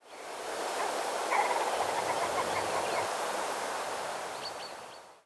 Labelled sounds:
Willow Ptarmigan (Lagopus lagopus)
- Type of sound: call, song
- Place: Säippäsuo, Utajärvi, Pohjois-Pohjanmaa, Finland
- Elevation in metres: 130
- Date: 2022-05-25 06:45
- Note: Laughing in distance